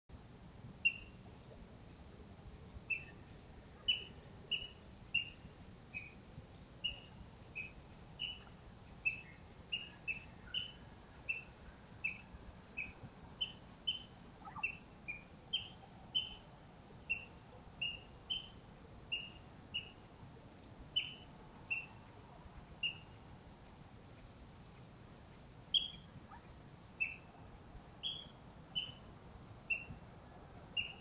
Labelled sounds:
Water Rail (Rallus aquaticus)
- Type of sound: call
- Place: Oder-Spree (near Storkow (Mark)), Brandenburg, Germany
- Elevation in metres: 30
- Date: 2017-09-05 08:11